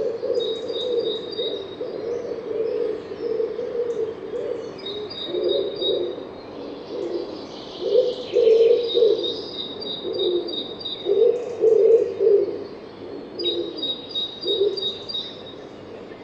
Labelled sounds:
Common Wood Pigeon (Columba palumbus)
- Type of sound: song